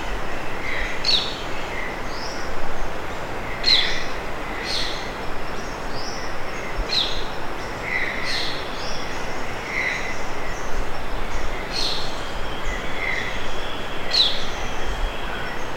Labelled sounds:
Plain Parakeet (Brotogeris tirica)
- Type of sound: call